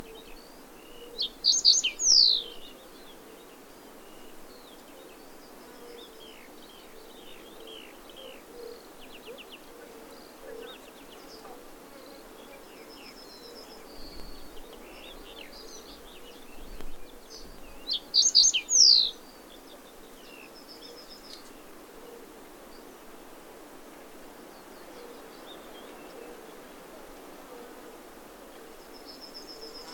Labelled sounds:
Common Reed Bunting (Emberiza schoeniclus)
- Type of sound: song
- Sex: male
- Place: Mścichy, Gmina Radziłów, grajewski, podlaskie, Poland
- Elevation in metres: 100
- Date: 2019-04-30 12:30